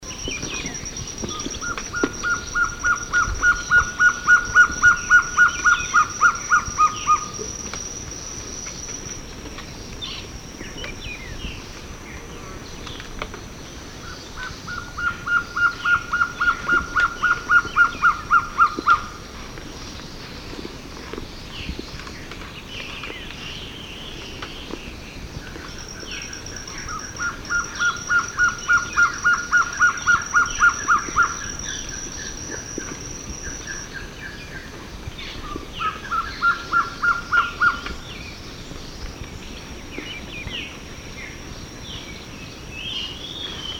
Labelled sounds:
Gartered Trogon (Trogon caligatus)
- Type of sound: song
- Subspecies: concinnus
- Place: Manabí: Río Ayampe, Ecuador
- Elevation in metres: 50
- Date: 1991-12-31 9:35